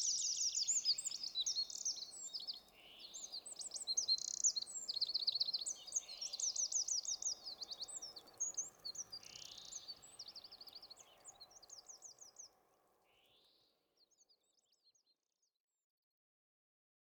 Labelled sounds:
Eurasian Wren (Troglodytes troglodytes)
- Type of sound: song